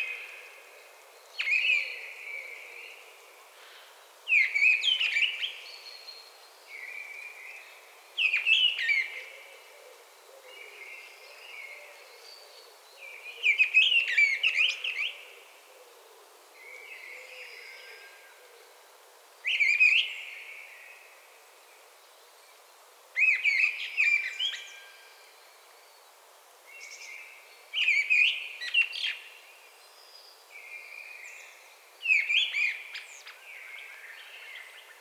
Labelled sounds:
Mistle Thrush (Turdus viscivorus)
- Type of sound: song